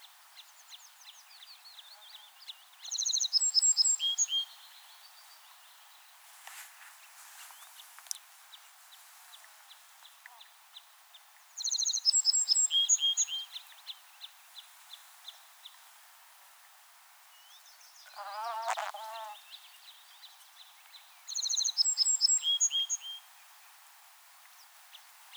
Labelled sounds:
Little Bunting (Emberiza pusilla)
- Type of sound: song